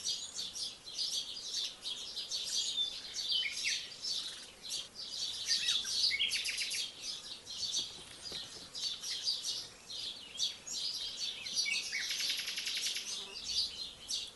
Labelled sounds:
House Sparrow (Passer domesticus)